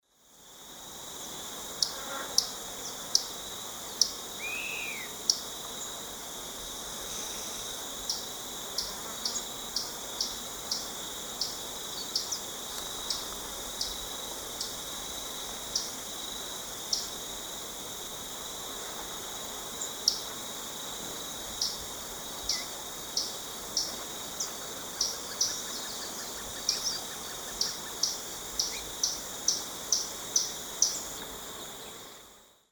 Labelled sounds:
Common Tody-Flycatcher (Todirostrum cinereum)
- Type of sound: call
- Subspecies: peruanum
- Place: Zamora-Chinchipe: Zumba area, Ecuador
- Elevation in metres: 900